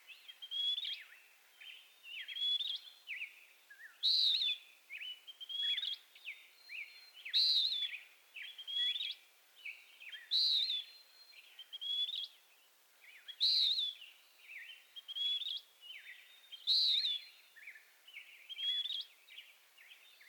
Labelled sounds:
Western Wood Pewee (Contopus sordidulus)
- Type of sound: dawn song